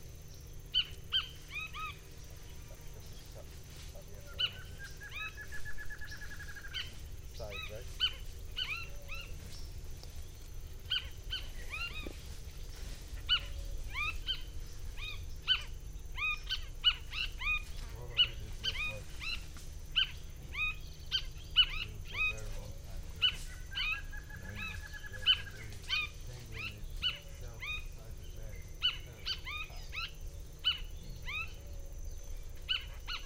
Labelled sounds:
Plain-crowned Spinetail (Synallaxis gujanensis)
- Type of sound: song